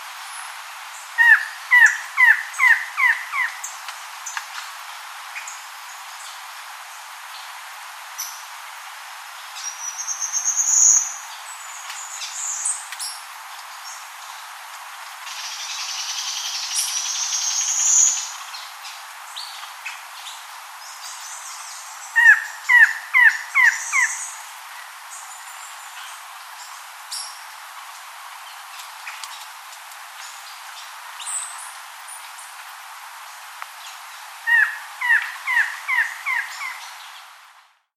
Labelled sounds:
Uniform Antshrike (Thamnophilus unicolor)
- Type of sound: song
- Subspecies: unicolor
- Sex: male
- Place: Un Poco del Choco, Pichincha, Ecuador
- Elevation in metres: 1200
- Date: 2014-11-26 11:30